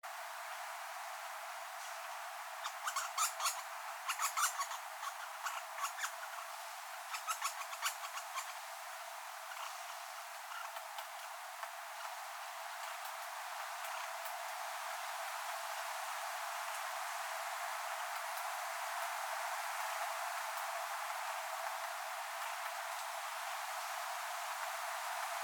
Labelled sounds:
White-backed Woodpecker (Dendrocopos leucotos)
- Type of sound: begging call
- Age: juvenile
- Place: Toysi, Batyrevskiy rayon, Chuvash Republic, Russian Federation
- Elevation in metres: 90
- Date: 2014-07-26 10:00